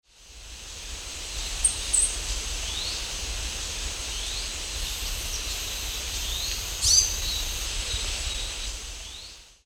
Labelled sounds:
Bay-headed Tanager (Tangara gyrola)
- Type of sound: call
- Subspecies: nupera
- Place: Esmeraldas: San Miguel, Río Cayapas, Ecuador
- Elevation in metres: 70